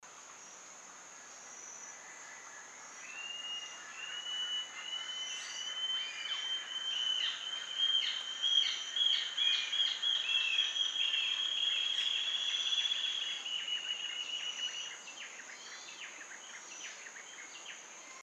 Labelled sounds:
Rufous-tailed Jacamar (Galbula ruficauda)
- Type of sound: song
- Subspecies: ruficauda
- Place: Reserva Patevaca, Finca Pastora, Arauca, Colombia
- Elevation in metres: 130
- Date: 2022-11-06 06:56